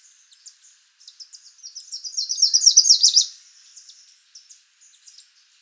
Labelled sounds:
Slate-throated Whitestart (Myioborus miniatus)
- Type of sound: song
- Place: San Mateo Río Hondo, San Mateo Río Hondo, Oaxaca, Mexico
- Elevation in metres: 2500
- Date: 2021-02-11 08:30
- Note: Wildtronic Mono Amplified Tascam DR05